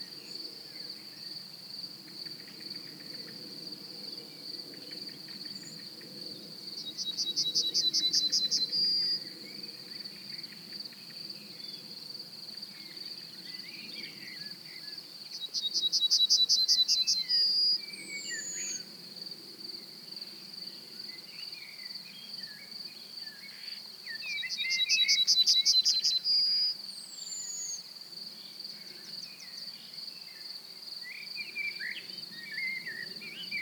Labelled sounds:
Yellowhammer (Emberiza citrinella)
- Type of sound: song